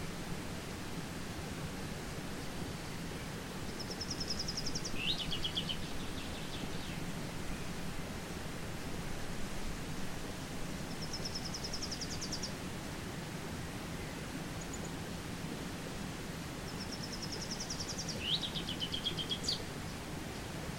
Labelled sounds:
Common Chaffinch (Fringilla coelebs)
- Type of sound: subsong